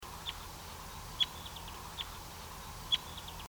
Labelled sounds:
Parrot Crossbill (Loxia pytyopsittacus)
- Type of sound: flight call
- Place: Nyköping Municipality, Södermanland County, Sweden
- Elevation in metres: 0
- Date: 2022-10-12 08:33